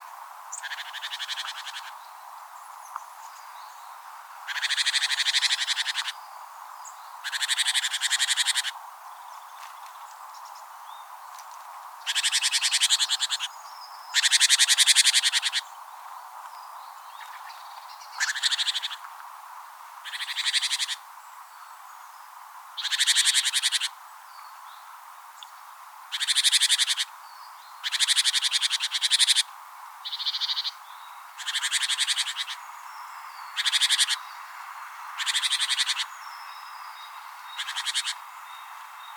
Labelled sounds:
Great Tit (Parus major)
- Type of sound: call
- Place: Augsburg, Lech km 47, 0--km 50, 4, Germany
- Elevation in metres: 500
- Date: 2014-01-16 09:30
- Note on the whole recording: in mixed forest, at riverside "Lech"